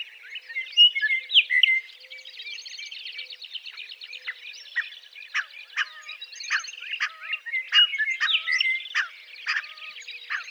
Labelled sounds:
Scott's Oriole (Icterus parisorum)
- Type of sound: dawn song